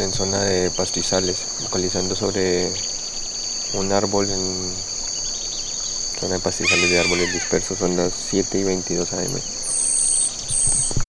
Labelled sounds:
Yellow-browed Sparrow (Ammodramus aurifrons)
- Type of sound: song